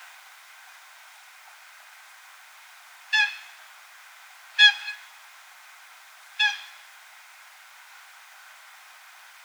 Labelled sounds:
Eurasian Coot (Fulica atra)
- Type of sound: flight call, nocturnal flight call
- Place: Brabrand, Aarhus Municipality, Central Denmark Region, Denmark
- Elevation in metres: 50
- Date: 2024-04-15 01:55
- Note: 10 dB Noise Reduction with Spectral De-Noise in iZotope RX 10 HPF 700 Hz Normalized to -4 dB